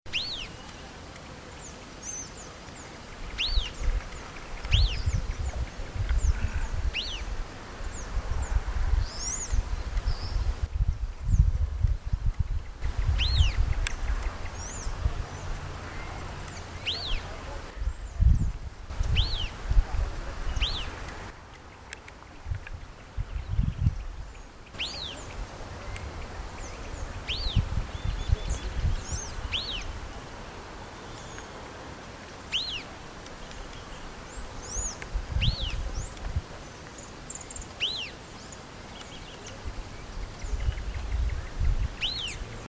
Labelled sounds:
Long-tailed Tyrant (Colonia colonus)
- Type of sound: call
- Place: Viçosa, Minas Gerais, Brazil
- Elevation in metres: 800
- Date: 2011-05-13 09:30